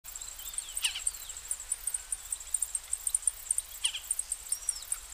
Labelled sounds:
Montagu's Harrier (Circus pygargus)
- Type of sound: call
- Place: bollullos par del condado, huelva, andalucía, Spain
- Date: 2016-06-25